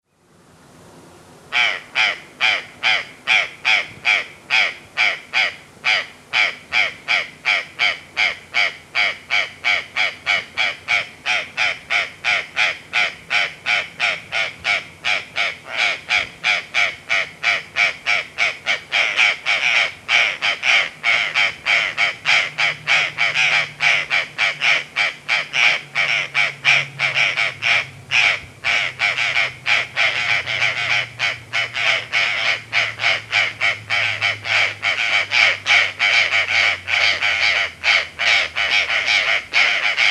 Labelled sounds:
Purplish Jay (Cyanocorax cyanomelas)
- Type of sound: song
- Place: Estancia Puerto Valle, Ituzaingo, Corrientes, Argentina
- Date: 1989-09-02